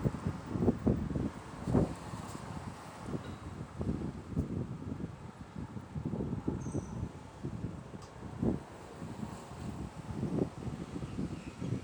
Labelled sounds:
Common Myna (Acridotheres tristis)
- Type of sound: song